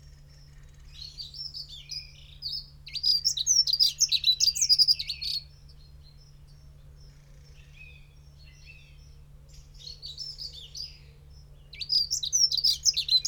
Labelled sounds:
Dunnock (Prunella modularis)